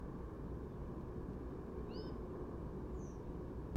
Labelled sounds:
Fieldfare (Turdus pilaris)
- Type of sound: nocturnal flight call
- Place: Kreisfreie Stadt Augsburg (near Augsburg), Schwaben, Bayern, Germany
- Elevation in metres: 480
- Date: 2024-03-15 02:23
- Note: Noise reduction 12dB